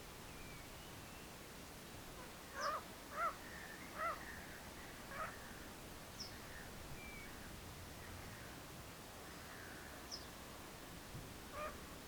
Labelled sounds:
Black-headed Gull (Chroicocephalus ridibundus)
- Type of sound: call